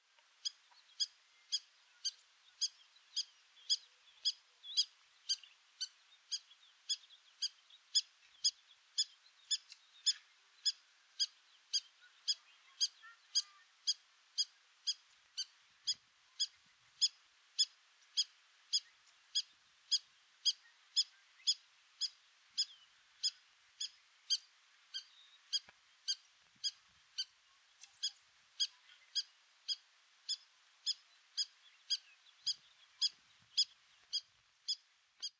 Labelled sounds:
Spur-winged Lapwing (Vanellus spinosus)
- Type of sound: alarm call
- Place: Station de recherche de SOTUBA, Bamako, Mali
- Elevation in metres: 320
- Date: 2016-04-09 09:00
- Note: Single bird calling while standing in a field